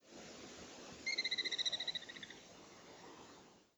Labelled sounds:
Biddulph's Ground Jay (Podoces biddulphi)
- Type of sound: call
- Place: Just outside Jinlucun, Bayinguoleng Mengguzizhizhou, Xinjiang Weiwuerzizhiqu, China
- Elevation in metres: 850
- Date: 2011-05-10 08:30